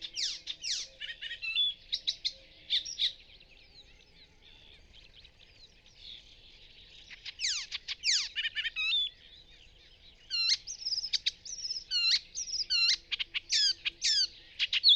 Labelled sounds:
Icterine Warbler (Hippolais icterina)
- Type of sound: song